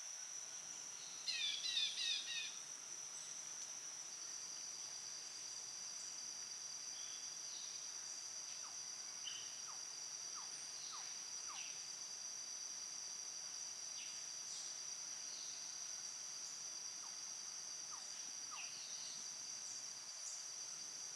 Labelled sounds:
Green-backed Trogon (Trogon viridis)
- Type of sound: song